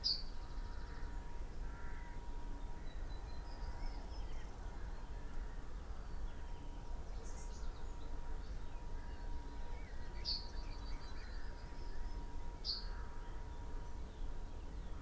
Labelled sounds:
Carrion Crow (Corvus corone)